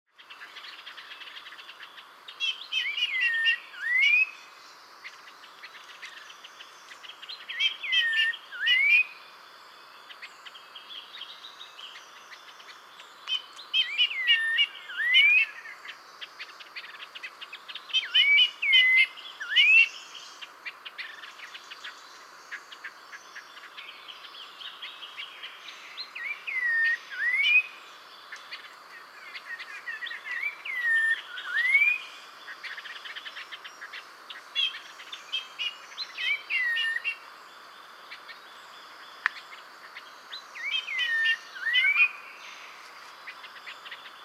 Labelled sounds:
Tanzanian Illadopsis (Illadopsis distans)
- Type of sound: song
- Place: East Usambara lowland forest, Tanga, Tanzania
- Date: 2019-11-06 07:00